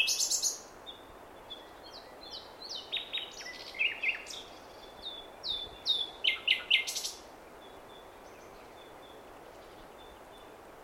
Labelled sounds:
Common Nightingale (Luscinia megarhynchos)
- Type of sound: song